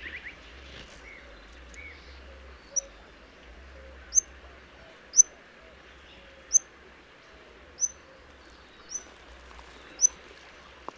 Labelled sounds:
Blue-throated Mountaingem (Lampornis clemenciae)
- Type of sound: call, song
- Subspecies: bessophilus
- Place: Portal, Arizona, United States
- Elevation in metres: 1400
- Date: 2015-06-02 05:57
- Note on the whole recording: up to three males in chases inside juniper of dominant male, who gave seep songs in between; I believe the sound at 0:20.8 is a rapid wing movement by a Blue-throated; second recording of these birds on this date